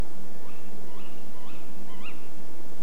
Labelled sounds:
Tawny Owl (Strix aluco)
- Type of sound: call
- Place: Beaumont-lès-Valence, Drôme, Auvergne-Rhône-Alpes, France
- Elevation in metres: 150
- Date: 2020-04-03 22:58